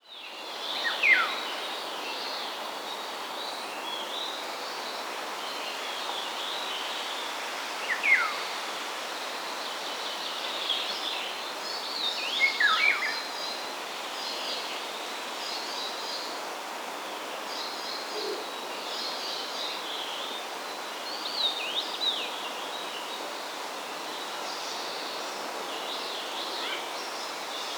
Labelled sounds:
Eurasian Golden Oriole (Oriolus oriolus)
- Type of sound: call, song
- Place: Vanhankaupunginlahti, Helsinki, Uusimaa, Finland
- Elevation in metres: 0
- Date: 2021-06-21 08:50